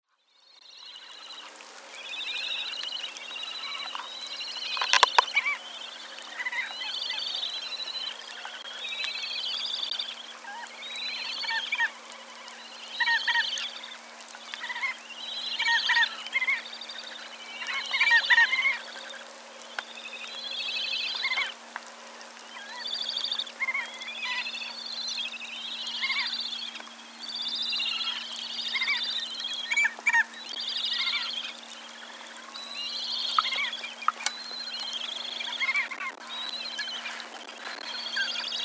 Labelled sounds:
Crab-plover (Dromas ardeola)
- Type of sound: call
- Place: Barr al Hikman, Oman
- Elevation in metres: 0
- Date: 2012-11-09 10:00